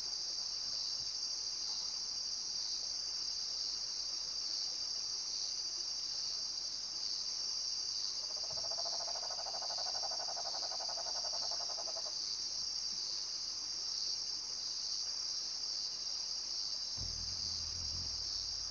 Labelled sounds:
Long-tufted Screech Owl (Megascops sanctaecatarinae)
- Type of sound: song